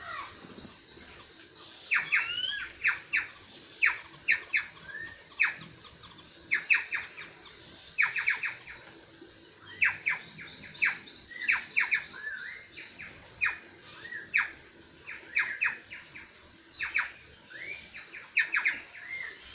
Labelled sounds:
Black-chested Jay (Cyanocorax affinis)